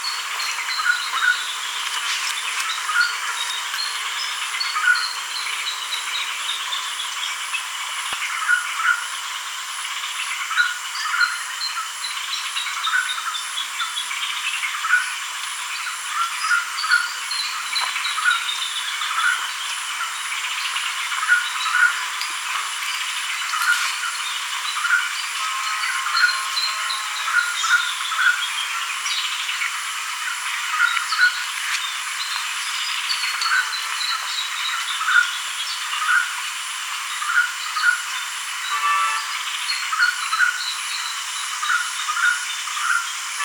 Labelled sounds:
Olive Sunbird (Cyanomitra olivacea)
- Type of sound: song
- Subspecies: cephaelis
- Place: Erunwon (near Ijebu Ode), Ijebu ode, Ogun State, Nigeria
- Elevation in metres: 70
- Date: 2018-01-29 18:30
- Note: recorded in secondary forest near a stand of giant bamboo and a small banana field: Sunbird song and constantly repeated melodious call reminiscent of some type of bulbul/greenbul, was mystery recording